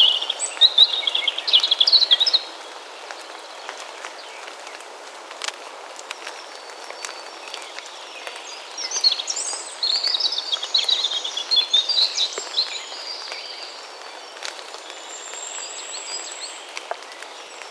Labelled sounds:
European Robin (Erithacus rubecula)
- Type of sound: song